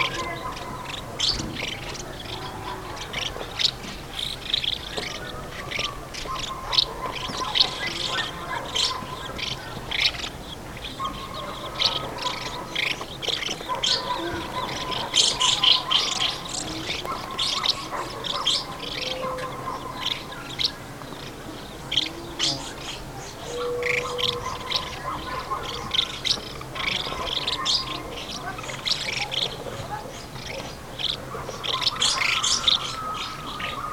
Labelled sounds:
Common House Martin (Delichon urbicum)